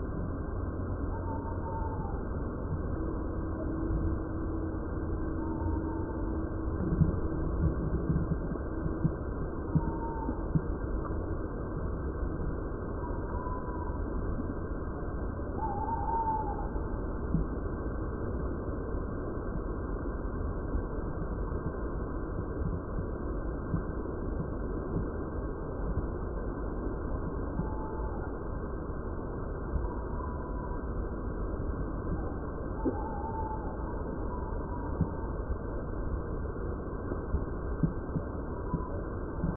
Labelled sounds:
Eurasian Eagle-Owl (Bubo bubo)
- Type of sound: call